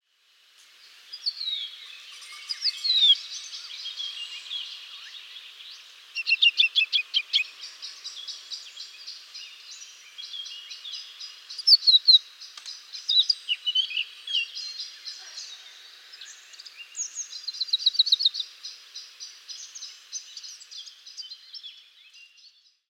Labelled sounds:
Common Chaffinch (Fringilla coelebs)
- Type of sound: call, subsong
- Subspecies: maderensis
- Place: RIB Frio-Viveiro Trutas (near Ribeiro Frio), Madeira, Portugal
- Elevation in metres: 900
- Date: 2022-07-11 10:30